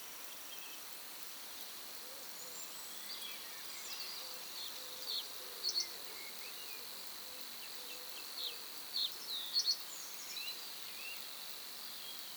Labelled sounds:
Savi's Warbler (Locustella luscinioides)